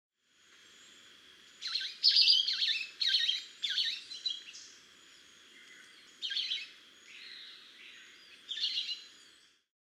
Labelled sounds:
Rusty-margined Flycatcher (Myiozetetes cayanensis)
- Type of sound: call
- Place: Peperpot, Commewijne, Suriname
- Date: 2007-03-14